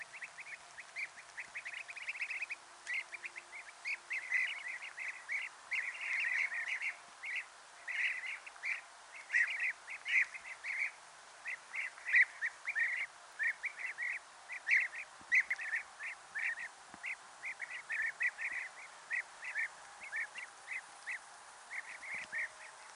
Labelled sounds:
European Bee-eater (Merops apiaster)
- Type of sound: call, flight call
- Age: juvenile, uncertain
- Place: Hochfläche östlich Hochdorf an der Enz bei Ludwigsburg, Baden-Württemberg, Germany
- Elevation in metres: 340
- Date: 2016-09-12 12:30
- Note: ~40 birds migrating south west under many calls